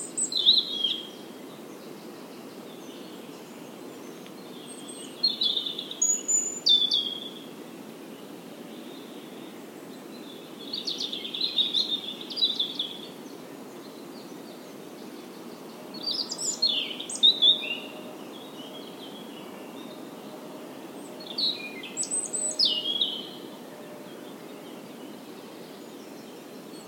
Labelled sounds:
European Robin (Erithacus rubecula)
- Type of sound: song